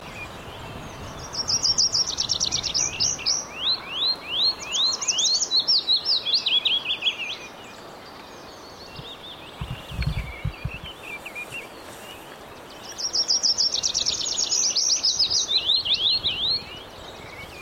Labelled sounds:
Tree Pipit (Anthus trivialis)
- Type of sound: song
- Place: Winterswijk, Winterswijk, Gelderland, Netherlands
- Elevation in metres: 40
- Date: 2018-04-15 07:00